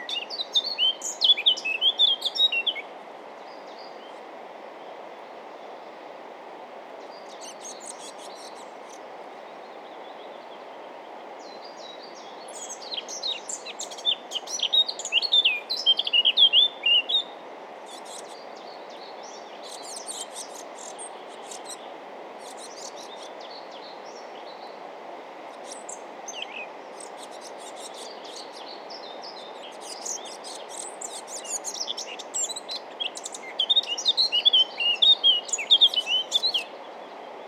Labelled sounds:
Eurasian Blackcap (Sylvia atricapilla)
- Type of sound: song